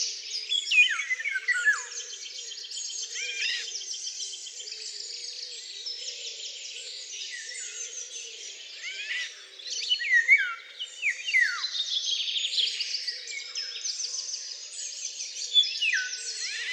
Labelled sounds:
Eurasian Golden Oriole (Oriolus oriolus)